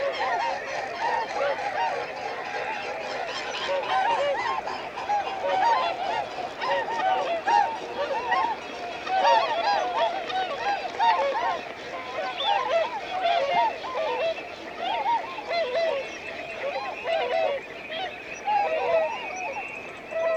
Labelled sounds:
Tundra Swan (Cygnus columbianus)